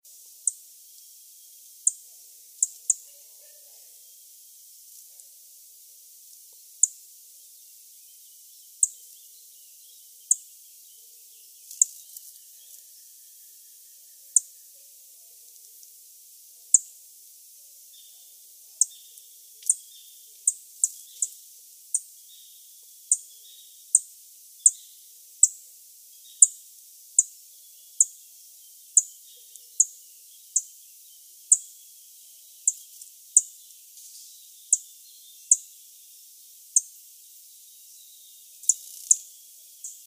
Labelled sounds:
Green Twinspot (Mandingoa nitidula)
- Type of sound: call
- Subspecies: chubbi
- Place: Taita Hills, Chawia Forest, Kenya
- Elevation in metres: 1600
- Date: 2009-06-26